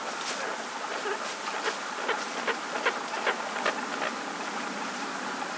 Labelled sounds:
American Coot (Fulica americana)
- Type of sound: call
- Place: Mittry Lake, Yuma County, Arizona, United States
- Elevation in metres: 50
- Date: 2015-11-14 15:20
- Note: High pass filter ran and amplified. Nice marsh with a lot of giant cane along the edge of the lake